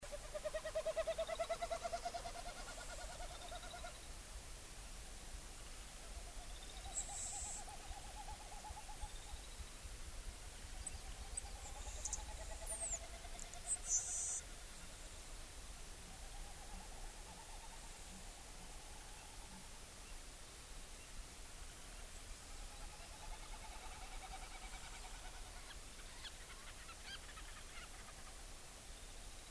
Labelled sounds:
Wilson's Snipe (Gallinago delicata)
- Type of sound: call, winnowing
- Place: Invermay No. 305 (near Invermay), Division No. 9, Saskatchewan, Canada
- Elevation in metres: 550
- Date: 2013-06-01 03:00